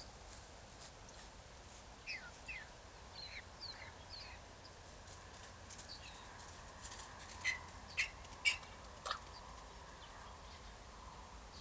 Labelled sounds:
Common Pheasant (Phasianus colchicus)